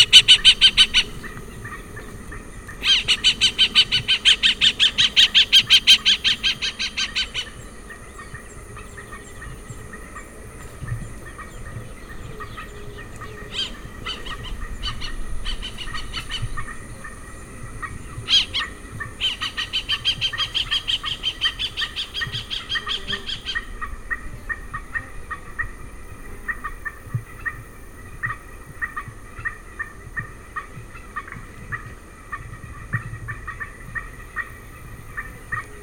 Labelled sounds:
Roadside Hawk (Rupornis magnirostris)
- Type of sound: flight call